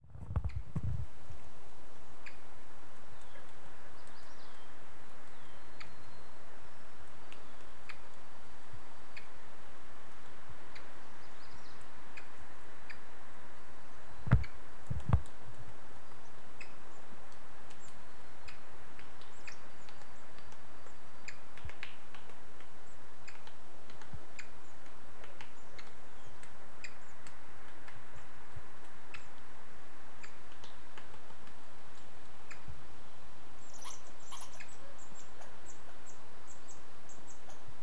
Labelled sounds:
Black-backed Woodpecker (Picoides arcticus)
- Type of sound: call
- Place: Elm Road, West end, Canada
- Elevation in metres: 20
- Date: 2020-06-21 06:35